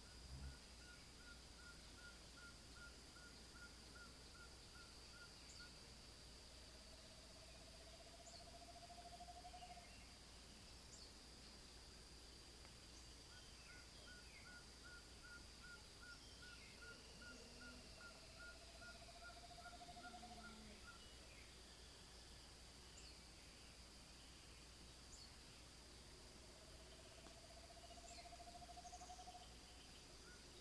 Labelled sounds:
Andean Pygmy Owl (Glaucidium jardinii)